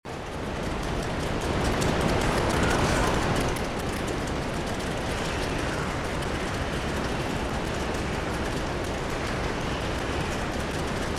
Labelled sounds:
Oilbird (Steatornis caripensis)
- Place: PNN Cueva de los Guácharos, Colombia
- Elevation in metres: 1810
- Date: 2001-01-11